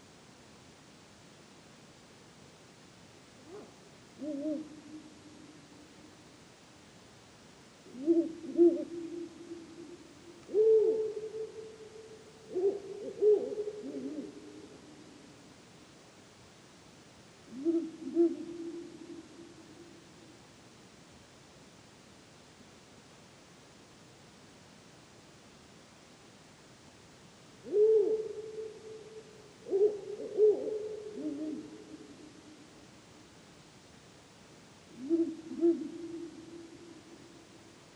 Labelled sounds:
Ural Owl (Strix uralensis)
- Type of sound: song